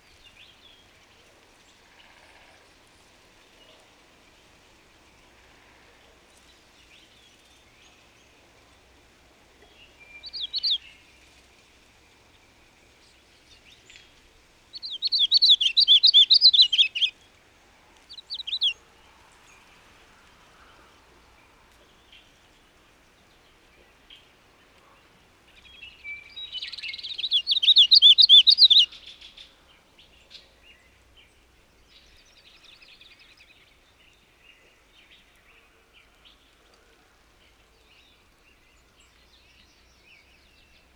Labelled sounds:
Painted Whitestart (Myioborus pictus)
- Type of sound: song